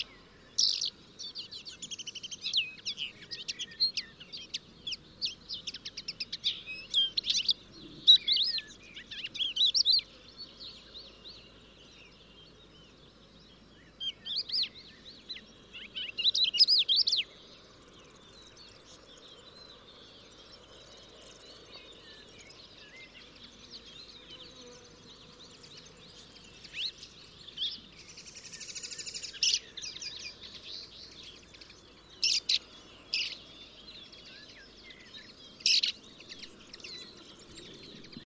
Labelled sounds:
Mediterranean Short-toed Lark (Alaudala rufescens)
- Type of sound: song